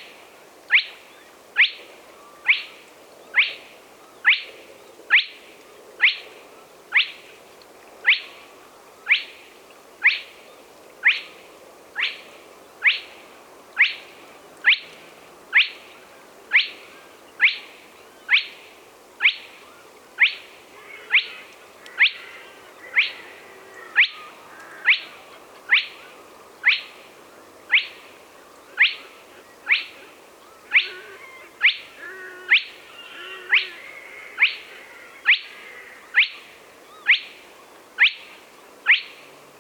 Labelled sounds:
Spotted Crake (Porzana porzana)
- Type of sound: song